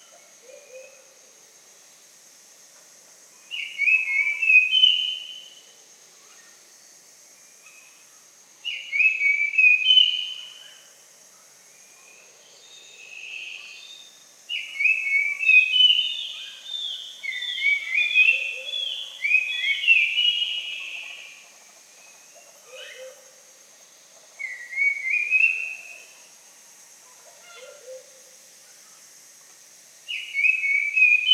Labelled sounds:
Sulawesi Babbler (Pellorneum celebense)
- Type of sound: song